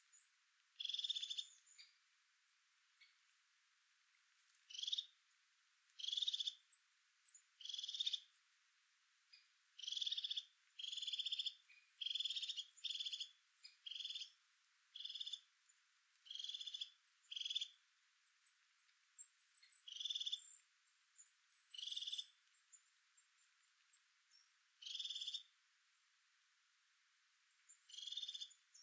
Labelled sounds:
European Crested Tit (Lophophanes cristatus)
- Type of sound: call
- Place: Oder-Spree (near Spreenhagen), Brandenburg, Germany
- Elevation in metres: 40
- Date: 2019-12-29 15:04